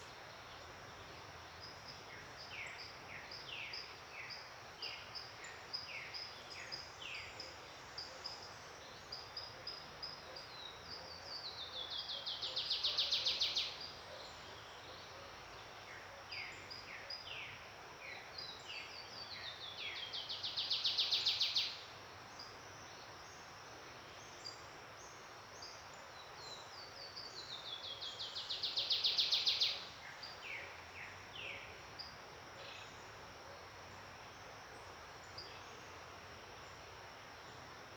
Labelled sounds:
Buff-rumped Warbler (Myiothlypis fulvicauda)
- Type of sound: call, song
- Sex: female, male
- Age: adult
- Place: Parque de Multicentro, Cali, Valle del Cauca, Colombia
- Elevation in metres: 1000
- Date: 2020-03-23 07:00
- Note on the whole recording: 2 individuals moving and vocalizing on the ground. Recorded with Samsung A7, original in wav format, not modified